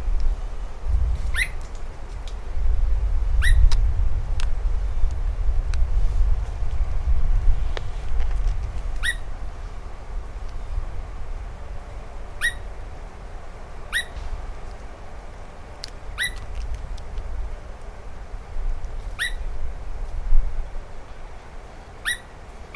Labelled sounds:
Blackish Tapaculo (Scytalopus latrans)
- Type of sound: call